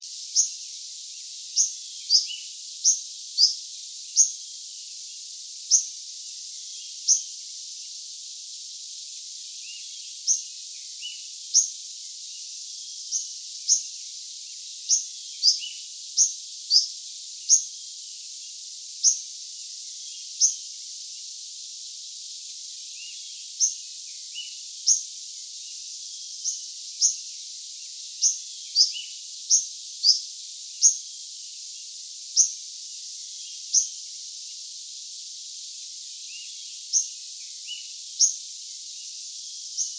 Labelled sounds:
White-tailed Crested Flycatcher (Elminia albonotata)
- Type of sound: song
- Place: Kimhandu Hill, Sinzine camp, Uluguru South F.R, Morogoro Region, Tanzania
- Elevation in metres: 1920
- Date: 1993-11-11 05:57
- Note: Repeated twice